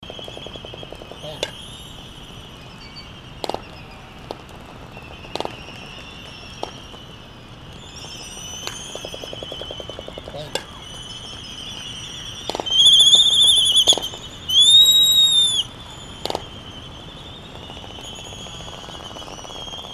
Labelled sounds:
Laysan Albatross (Phoebastria immutabilis)
- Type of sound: call, song, clappering bills
- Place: United States Sand Island Midway Atoll, United States
- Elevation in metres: 10
- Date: 2012-03-18 07:00